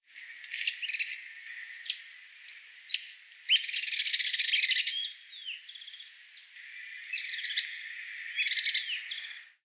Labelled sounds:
Black-crested Tit-Tyrant (Anairetes nigrocristatus)
- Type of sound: call, song
- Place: Cruz Conga area, Cajamarca, Peru
- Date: 2008-01-09 08:00
- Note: ID certainty 100%. (Archiv. tape 528 side A track 34 seq. A)